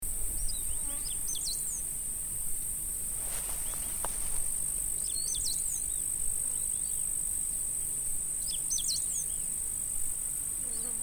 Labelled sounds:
Ibera Seedeater (Sporophila digiacomoi)
- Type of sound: call, song
- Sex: male
- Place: Estancia La Clarita, Ruta 40 entre 41 y 42, Galarza, Corrientes, Argentina
- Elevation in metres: 80
- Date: 2011-11-29 12:00
- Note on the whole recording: Ind. 19 y 20g Parte b (viene de parte a) Sporophila digiacomoi sp. nov. (Lopez-Lanus 2015). BLL 336-013. Corte original total (especimen acustico para estudio)